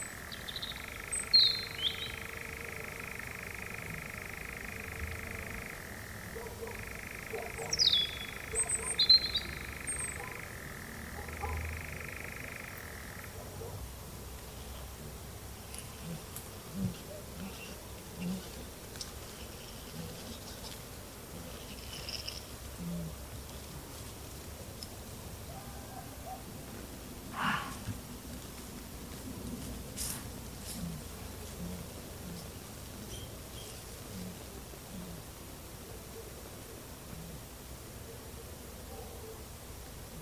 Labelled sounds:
European Nightjar (Caprimulgus europaeus)